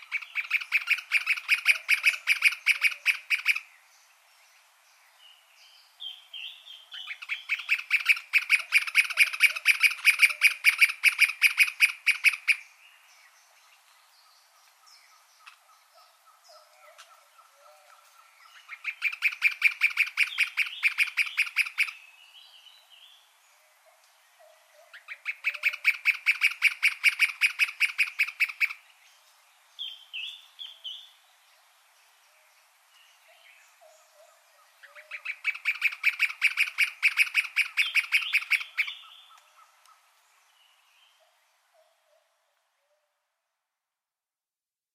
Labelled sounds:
White-collared Foliage-gleaner (Anabazenops fuscus)
- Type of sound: song